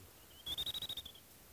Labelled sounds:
Perija Thistletail (Asthenes perijana)
- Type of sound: song
- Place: Manaure, Cesar, Colombia
- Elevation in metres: 3200
- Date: 2016-10-25 15:14